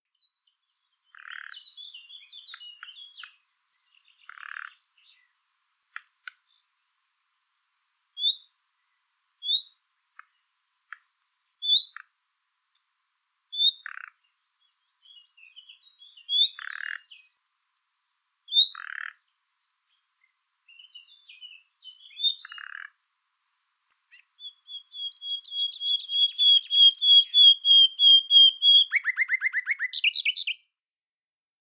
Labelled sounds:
Common Nightingale (Luscinia megarhynchos)
- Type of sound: song
- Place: Muttersholtz, Bas-Rhin, Grand Est, France
- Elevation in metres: 160
- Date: 2017-04-21 15:49